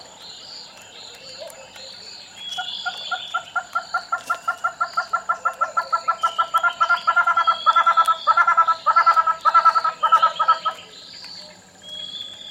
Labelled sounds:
Southern Red-billed Hornbill (Tockus rufirostris)
- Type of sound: call